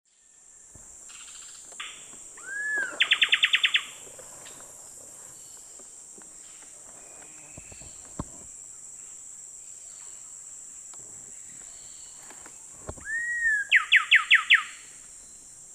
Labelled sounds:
Coraya Wren (Pheugopedius coraya)
- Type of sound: duet, song
- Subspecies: griseipectus
- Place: Orellana: Laguna Añangu ('Napo Wildlife Center'), s-bank Río Napo, Ecuador
- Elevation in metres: 225